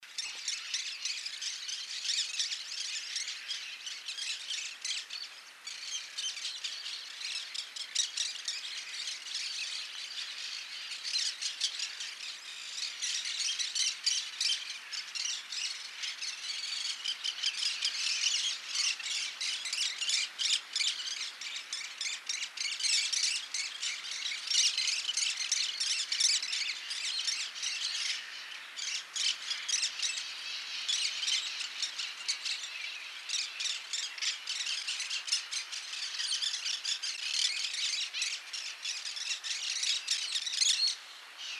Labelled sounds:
Cliff Parakeet (Myiopsitta luchsi)
- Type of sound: alarm call, call, flight call
- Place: Rio Mizque, Omereque, Cochabamba, Bolivia
- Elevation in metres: 1590
- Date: 2021-02-27 11:30
- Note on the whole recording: DCB 833-2